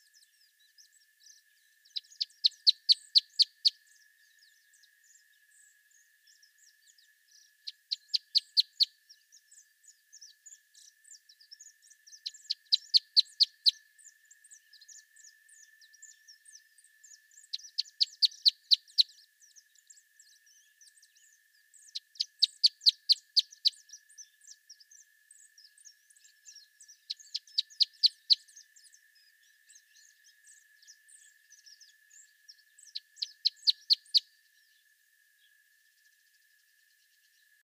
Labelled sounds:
Bolivian Earthcreeper (Tarphonomus harterti)